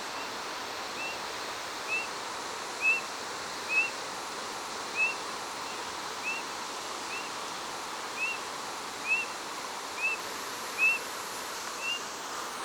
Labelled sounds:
Black-winged Kite (Elanus caeruleus)
- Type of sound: flight call
- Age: adult
- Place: Arrondissement d'Avranches (near Tirepied-sur-Sée), Manche, Normandie, France
- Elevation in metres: 20
- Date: 2023-06-01 08:30